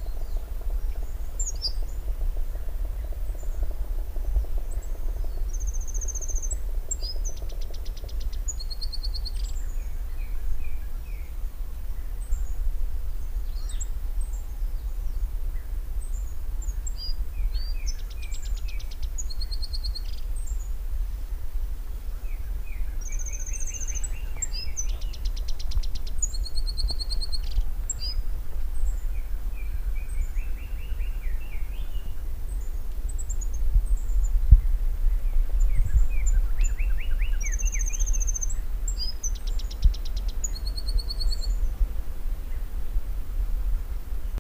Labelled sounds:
Oriole Finch (Linurgus olivaceus)
- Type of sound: song